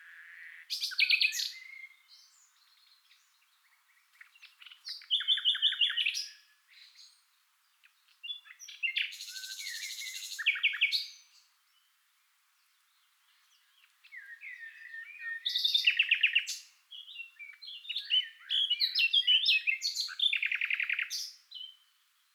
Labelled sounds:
Common Nightingale (Luscinia megarhynchos)
- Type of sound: song